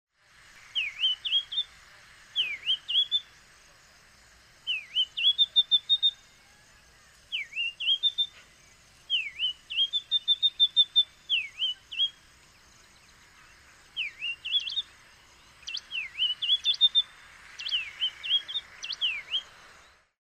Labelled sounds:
Yellow-throated Longclaw (Macronyx croceus)
- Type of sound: song
- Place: Marsh east of Soroti, Uganda
- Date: 2022-06-14 17:00